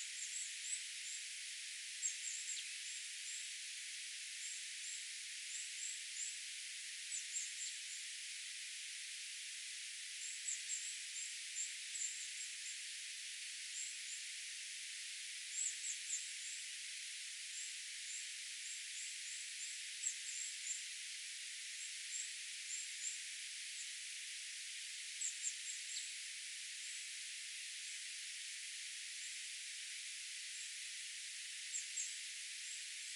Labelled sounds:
Marsh Tit (Poecile palustris)
- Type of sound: call